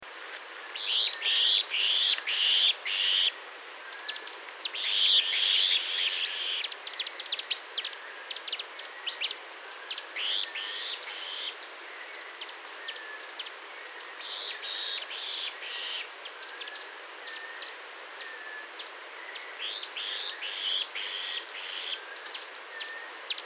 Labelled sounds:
Foothill Stipplethroat (Epinecrophylla spodionota)
- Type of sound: call
- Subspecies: sororia
- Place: Quebrada Mishquiyacu, Moyobamba, San Martin, Peru
- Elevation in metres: 1100
- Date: 2009-12-20 15:50